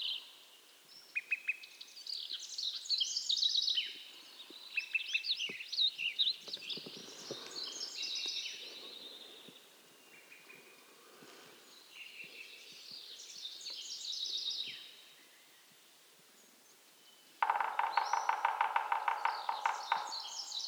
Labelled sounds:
Olive-sided Flycatcher (Contopus cooperi)